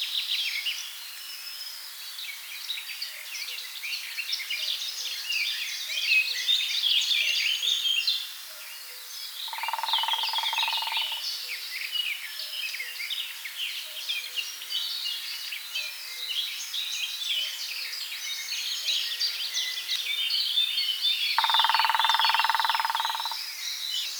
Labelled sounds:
Grey-headed Woodpecker (Picus canus)
- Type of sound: drumming